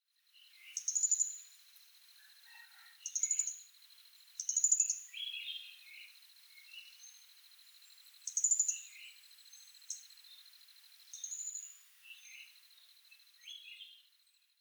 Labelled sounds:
Fire-breasted Flowerpecker (Dicaeum ignipectus)
- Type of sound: song
- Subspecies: ignipectus
- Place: Tad Fane, Paksong KM38, Champasak, Laos
- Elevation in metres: 950
- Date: 2021-03-19 6:30